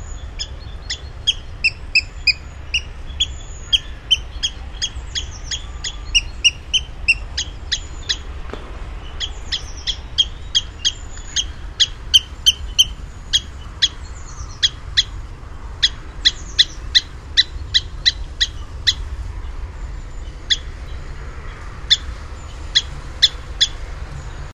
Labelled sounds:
Water Rail (Rallus aquaticus)
- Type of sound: song